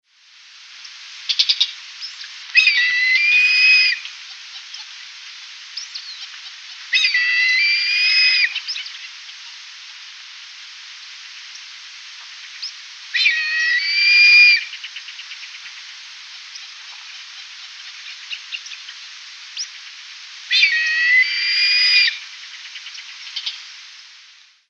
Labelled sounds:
Black-collared Hawk (Busarellus nigricollis)
- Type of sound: song
- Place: Estero Guazu Cuá, Ñeembucu, -27.1, -57.6, Paraguay
- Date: 2002-03-05 08:30